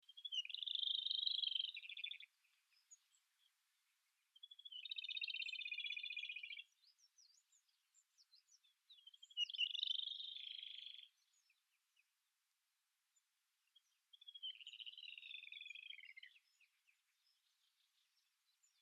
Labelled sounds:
Rufous-tailed Robin (Larvivora sibilans)
- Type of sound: song
- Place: Cape Nanhui, China
- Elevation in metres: 0
- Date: 2019-04-30 07:00
- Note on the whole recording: hide in the bushes